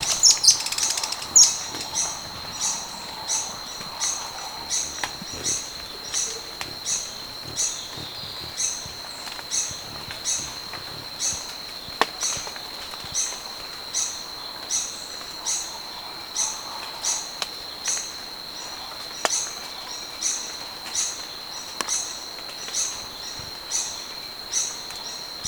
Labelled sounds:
Green Hermit (Phaethornis guy)
- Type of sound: song
- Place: Suaita, Santander, Colombia
- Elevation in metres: 1600
- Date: 2014-07-02 11:07
- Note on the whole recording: Tres individuos en Lek. Catalog number Suaita 1799